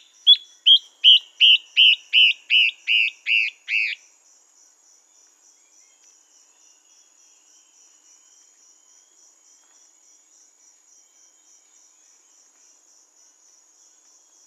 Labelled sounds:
Yellow-browed Antbird (Hypocnemis hypoxantha)
- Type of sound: song